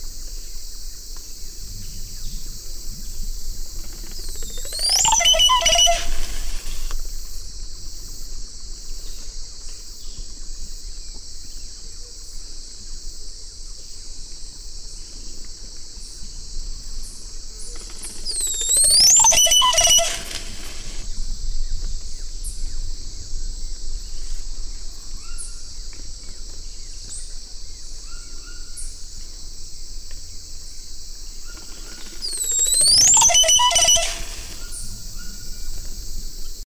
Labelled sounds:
Green Oropendola (Psarocolius viridis)
- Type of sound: song